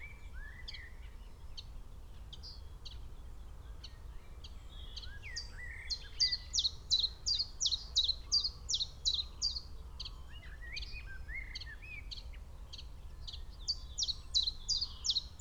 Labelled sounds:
Common Chiffchaff (Phylloscopus collybita)